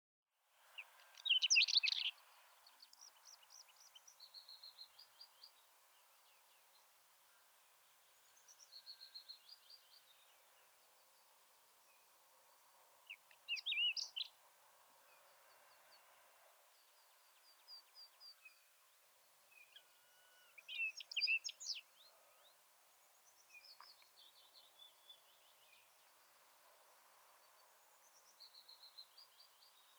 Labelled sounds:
Whinchat (Saxicola rubetra)
- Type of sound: song
- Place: Nes, Ringsaker, County of Hedmark, Norway
- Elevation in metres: 260
- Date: 2018-05-12 14:06